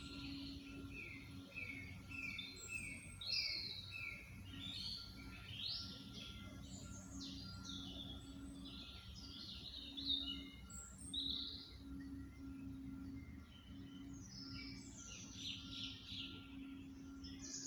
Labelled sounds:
Song Thrush (Turdus philomelos)
- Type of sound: song